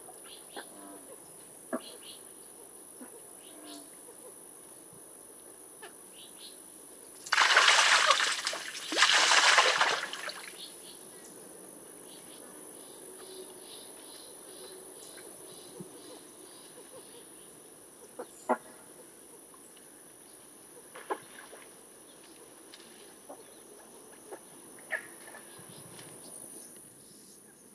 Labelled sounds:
Pied-billed Grebe (Podilymbus podiceps)